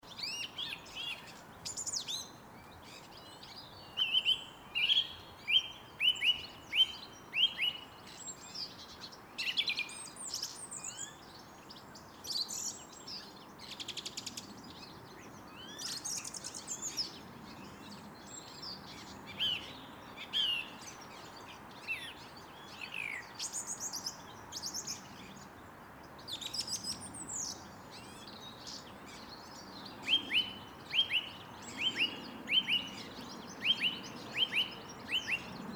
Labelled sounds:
Song Thrush (Turdus philomelos)
- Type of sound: call, song
- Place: London Borough of Barnet (near London), Greater London, England, United Kingdom
- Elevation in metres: 80
- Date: 2016-12-31 08:06
- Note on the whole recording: raw recording without modification